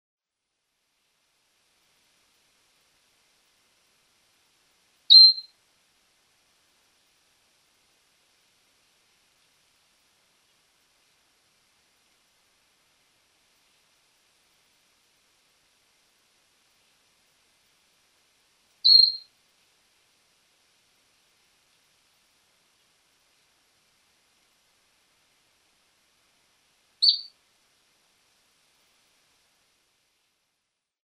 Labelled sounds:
Rufous Casiornis (Casiornis rufus)
- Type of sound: call
- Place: Reserva El Bagual, Formosa, Argentina